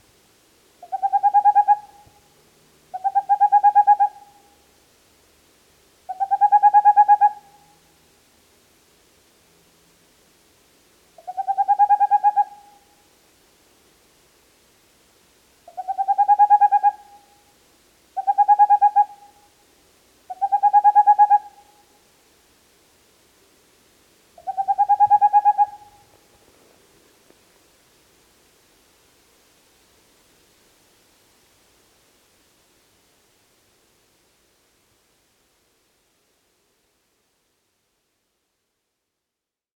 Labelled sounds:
Boreal Owl (Aegolius funereus)
- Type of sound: song